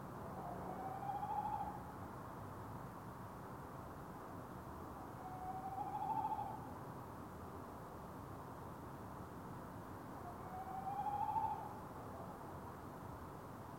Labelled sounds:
Tawny Owl (Strix aluco)
- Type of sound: song